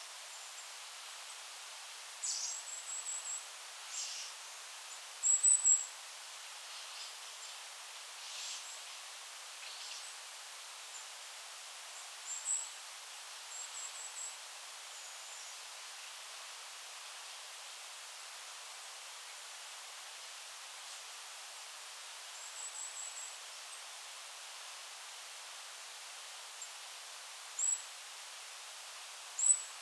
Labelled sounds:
Goldcrest (Regulus regulus)